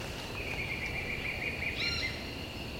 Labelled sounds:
Ivory-billed Woodcreeper (Xiphorhynchus flavigaster)
- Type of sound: song
- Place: Reserva del Merendón, Sendero de la Coca Cola. San Pedro Sula, Cortés, Honduras
- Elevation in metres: 360
- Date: 2014-05-01 10:00